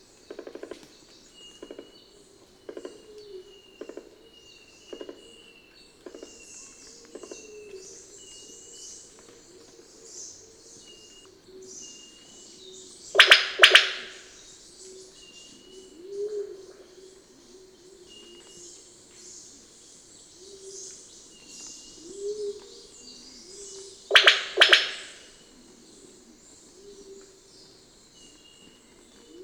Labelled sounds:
Black Sicklebill (Epimachus fastosus)